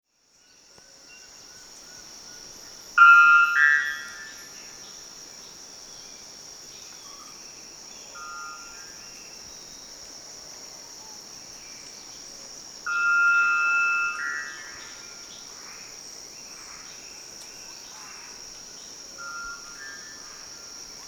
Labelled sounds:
White Bellbird (Procnias albus)
- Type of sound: lekking bird
- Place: Mont Itoupé, French Guiana
- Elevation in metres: 650
- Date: 2010-10-08